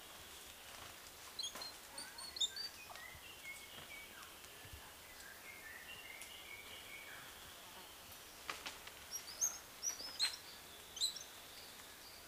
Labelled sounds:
Velvet Asity (Philepitta castanea)
- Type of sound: call
- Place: Vorondolo, Vatovavy-Fitovinany, Fianarantsoa Province, Madagascar
- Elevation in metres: 1100
- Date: 2023-12-17 09:00